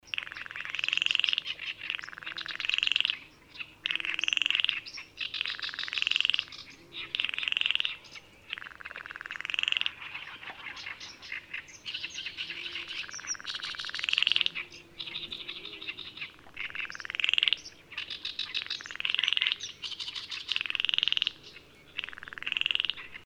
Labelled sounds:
Baillon's Crake (Zapornia pusilla)
- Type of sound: song
- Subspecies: pusilla
- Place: Terkhiin Tsagaan Nuur, Mongolia
- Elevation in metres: 2100
- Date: 2013-06-08 21:44